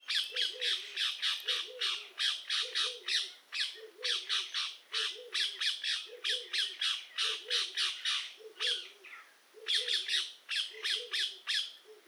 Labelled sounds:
Rose-ringed Parakeet (Psittacula krameri)
- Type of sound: call
- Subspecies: krameri
- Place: Simal, Fatick, Senegal
- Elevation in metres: 10
- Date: 2019-05-04 17:00